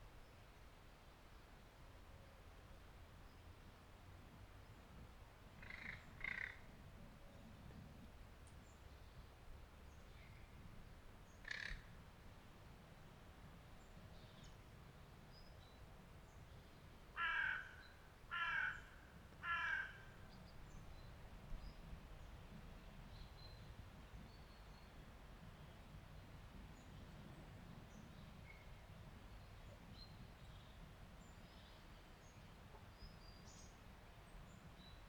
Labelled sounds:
Carrion Crow (Corvus corone)
- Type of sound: call